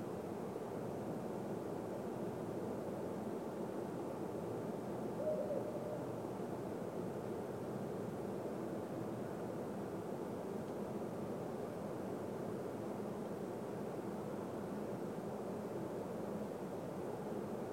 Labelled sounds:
Himalayan Owl (Strix nivicolum)
- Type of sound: song